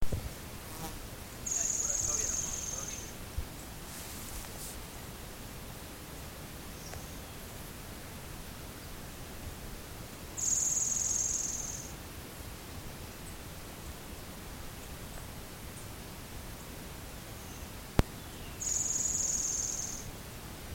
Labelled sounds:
White-sided Flowerpiercer (Diglossa albilatera)
- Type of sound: song
- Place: Reserva El Romeral, La Estrella, Antioquia, Colombia
- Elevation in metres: 2000
- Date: 2014-10-27 13:23
- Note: Close to a lake (Apox 30m = 98ft). Dense forest, the bird was probably in a medium-sized tree but couldn't be seen